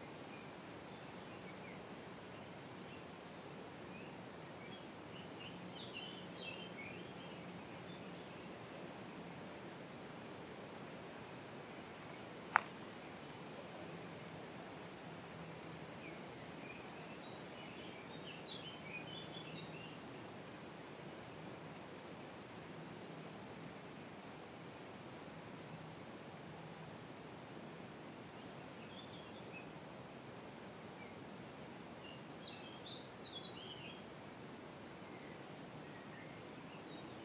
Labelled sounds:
Eurasian Golden Oriole (Oriolus oriolus)
- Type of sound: song